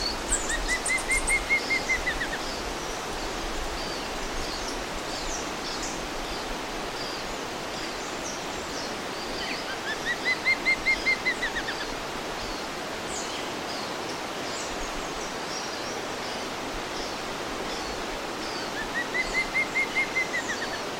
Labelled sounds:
Spot-breasted Antvireo (Dysithamnus stictothorax)
- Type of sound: song
- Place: Corupá, Santa Catarina, Brazil
- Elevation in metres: 200
- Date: 2020-04-11 11:00
- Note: APA RIO VERMELHO HUMBOLDT